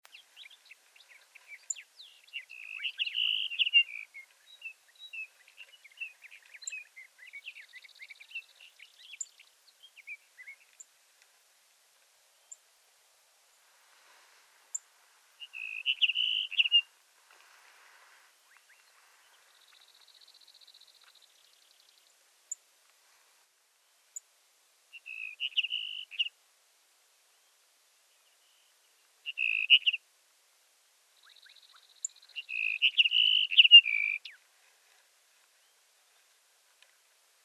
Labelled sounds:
Sagebrush Sparrow (Artemisiospiza nevadensis)
- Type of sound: call, song
- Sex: male
- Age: adult
- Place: Jakey Valley, White Pine County, Nevada, United States
- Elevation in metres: 1900
- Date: 2018-06-10 05:57